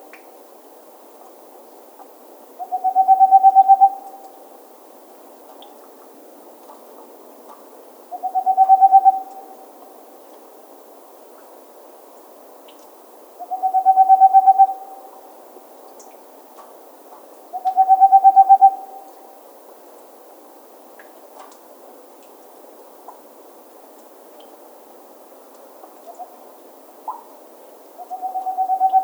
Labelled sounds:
Boreal Owl (Aegolius funereus)
- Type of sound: song